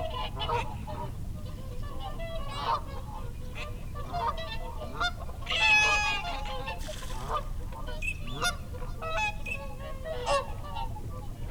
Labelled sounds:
Whooper Swan (Cygnus cygnus)